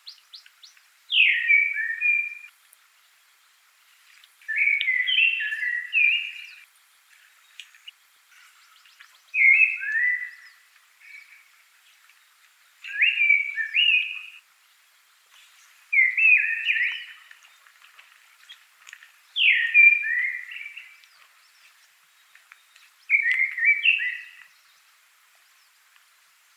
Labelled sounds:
Chinese Thrush (Turdus mupinensis)
- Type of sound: song